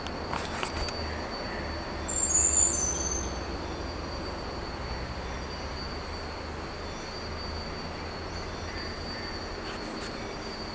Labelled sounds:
Snowy-browed Flycatcher (Ficedula hyperythra)
- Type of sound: call
- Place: Mt Kinabalu, United Kingdom
- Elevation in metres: 1560
- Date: 2017-04-14 10:00